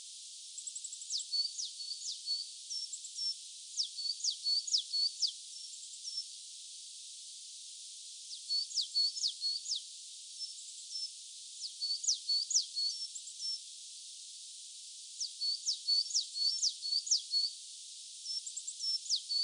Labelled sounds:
Coal Tit (Periparus ater)